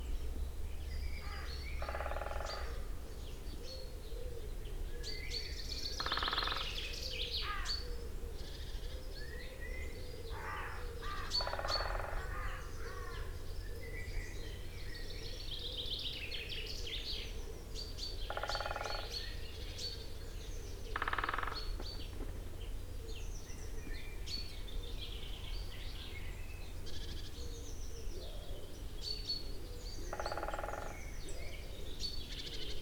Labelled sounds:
Great Spotted Woodpecker (Dendrocopos major)
- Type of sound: drumming
- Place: Ryedale District (near Helperthorpe), North Yorkshire, England, United Kingdom
- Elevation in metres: 80
- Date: 2013-03-31 08:00
- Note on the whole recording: Great spotted woodpecker drumming soundscape ... not filtered ... parabolic